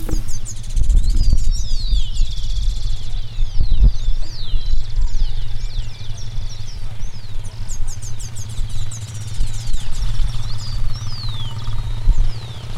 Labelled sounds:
Black-and-white Seedeater (Sporophila luctuosa)
- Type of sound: song
- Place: Reserva Guaquira, Vereda Pueblo Nuevo, Ubaque, Cundinamarca, Colombia
- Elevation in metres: 2800
- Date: 2017-09-03 07:00
- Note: A small flock with several males singing in the canopy of an isolated tree in a pasture near a potato crop adyacent to the reserve. Recording distance was 8 meters